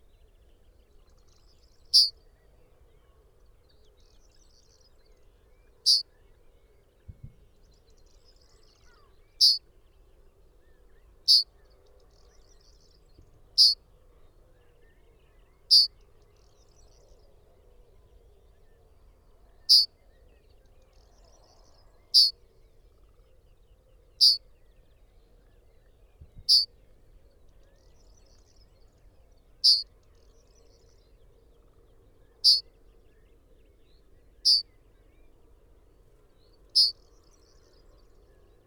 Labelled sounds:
Yellowhammer (Emberiza citrinella)